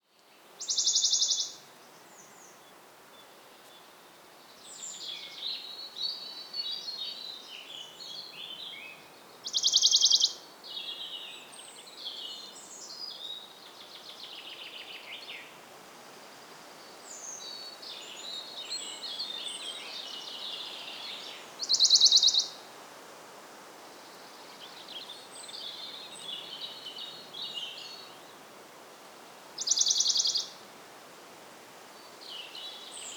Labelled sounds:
Western Bonelli's Warbler (Phylloscopus bonelli)
- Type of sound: song
- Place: Andon, Alpes-Maritimes, Provence-Alpes-Côte d'Azur, France
- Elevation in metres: 1100
- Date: 2016-05-28 10:20